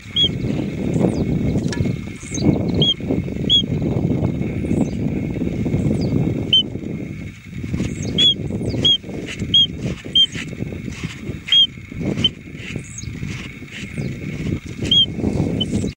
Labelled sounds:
Lesser Nothura (Nothura minor)
- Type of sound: Call
- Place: Cóorrego Cristal-Fazenda Cristal, Cristalina, Goiás, Brazil
- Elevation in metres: 980
- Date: 2010-12-19 08:18
- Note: Chamando os filhotes - Macho vocalizando no meio de ervas daninhas á procura dos filhotes minutos depois de voar assustada com a nossa presença. Estrada usada por máquinas no manejo da soja junto ao cerrado de campo limpo